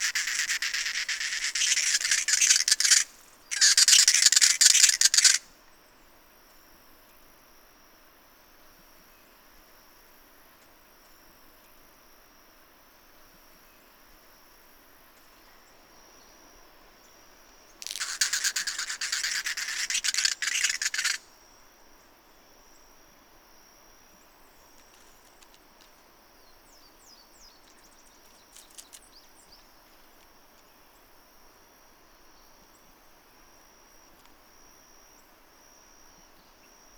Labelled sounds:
White-headed Wren (Campylorhynchus albobrunneus)
- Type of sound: song